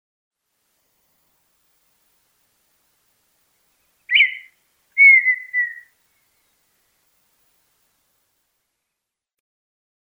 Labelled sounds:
Red-winged Tinamou (Rhynchotus rufescens)
- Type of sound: song
- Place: Estancia El Potrero, Gualeguaychu_Entre Rios, Argentina
- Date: 2008-10-17